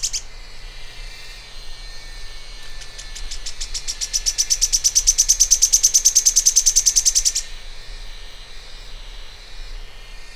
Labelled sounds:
Sharp-tailed Streamcreeper (Lochmias nematura)